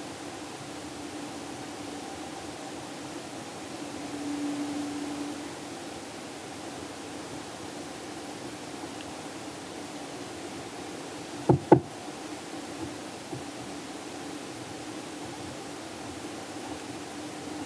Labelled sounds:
Black Woodpecker (Dryocopus martius)
- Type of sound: drumming